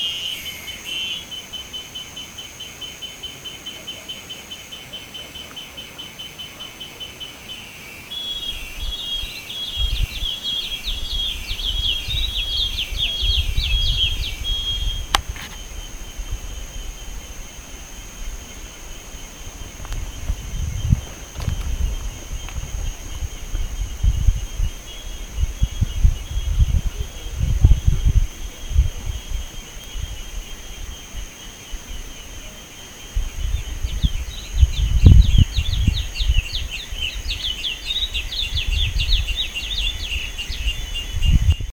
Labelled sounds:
Large-billed Seed Finch (Sporophila crassirostris)
- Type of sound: song